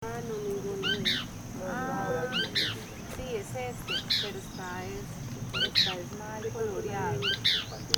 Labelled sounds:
Pale-breasted Spinetail (Synallaxis albescens)
- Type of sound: song
- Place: Quebrada Campeón, Fresno, Tolima, Colombia
- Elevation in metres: 1500
- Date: 2016-07-28 07:00